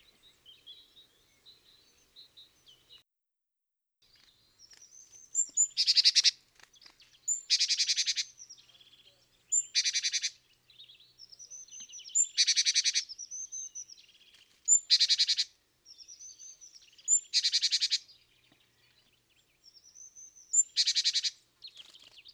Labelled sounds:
Great Tit (Parus major)
- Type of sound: call